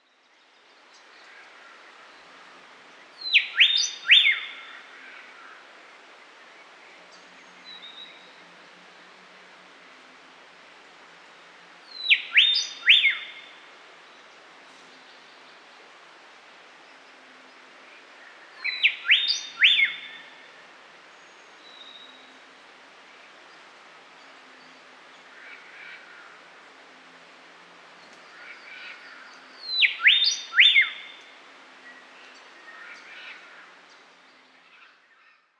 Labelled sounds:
Olive Whistler (Pachycephala olivacea)
- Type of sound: song
- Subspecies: apatetes
- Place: Liffey, Tasmania, Australia
- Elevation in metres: 440
- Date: 2014-11-21 07:30